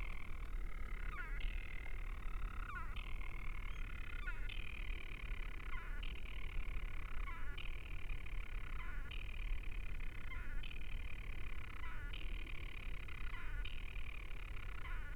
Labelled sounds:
European Storm Petrel (Hydrobates pelagicus)
- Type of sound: song